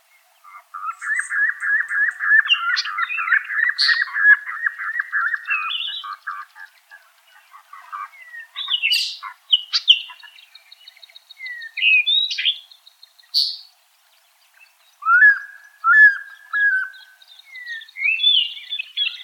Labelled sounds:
Common Scimitarbill (Rhinopomastus cyanomelas)
- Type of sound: alarm call, call
- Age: adult
- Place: City of Matlosana, Southern DC, North West, South Africa
- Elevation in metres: 1500
- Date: 2020-10-03 06:30
- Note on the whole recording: Birds calling while flying from tree to tree. From tall koppie with thorn trees